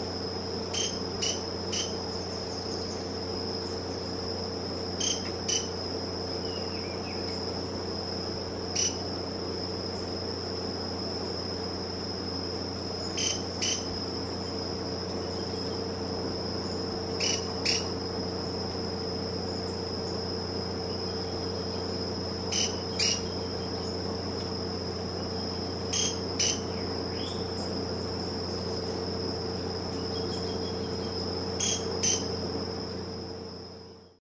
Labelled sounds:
Scale-crested Pygmy Tyrant (Lophotriccus pileatus)
- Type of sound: call